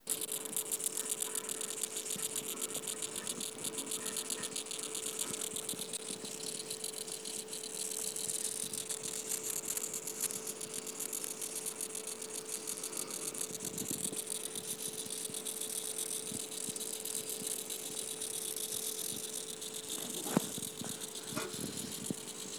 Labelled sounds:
Stripe-winged Grasshopper (Stenobothrus lineatus)
- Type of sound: courtship song
- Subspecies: lineatus
- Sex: male
- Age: adult
- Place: Nordrhein-Westfalen, Breiniger Berg bei Aachen (laboratory breeding), Germany
- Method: studio recording